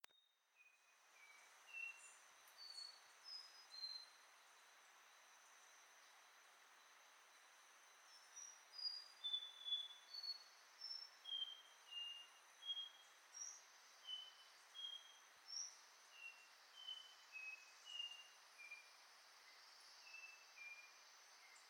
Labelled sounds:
Northern Nightingale-Wren (Microcerculus philomela)
- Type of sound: call, song
- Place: Catarata La paz, Alajuela Province, Costa Rica
- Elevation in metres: 1400
- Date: 2019-02-23 16:30